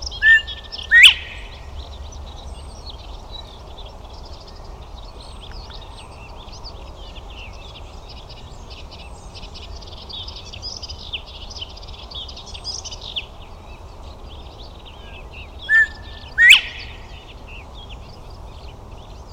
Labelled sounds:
Northern Bobwhite (Colinus virginianus)
- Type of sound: song